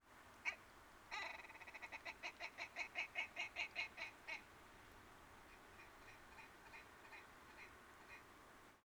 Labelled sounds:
Willow Ptarmigan (Lagopus lagopus)
- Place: Kvaløyvågen, Tromsø, Troms og Finnmark, Norway
- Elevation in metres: 10
- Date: 2023-05-12 23:30